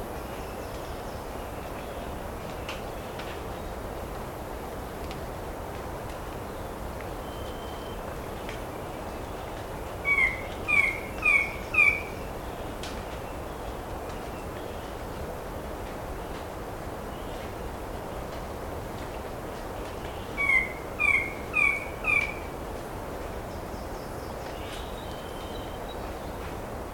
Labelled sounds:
Uniform Antshrike (Thamnophilus unicolor)